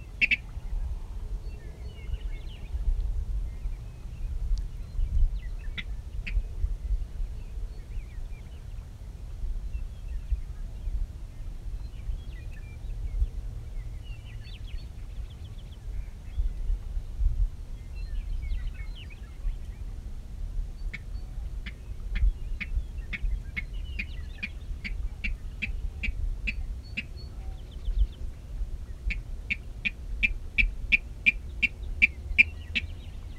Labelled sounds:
Virginia Rail (Rallus limicola)
- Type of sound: call